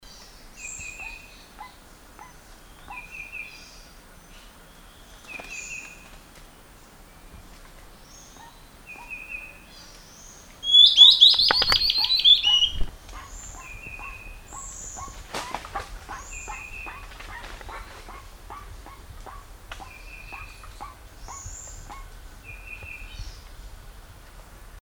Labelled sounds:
Crested Guan (Penelope purpurascens)
- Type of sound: call
- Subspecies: aequatorialis
- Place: Altos del Torreón, Altos de Cerro Azul, Panama
- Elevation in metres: 800
- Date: 2013-09-02 12:30
- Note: A pair, but do not know if one or both were calling. A very quiet call indeed, a hushed version of one of its much louder calls. Its quietness can be judged by the volume of the Bicolored Antbird that was almost at the same distance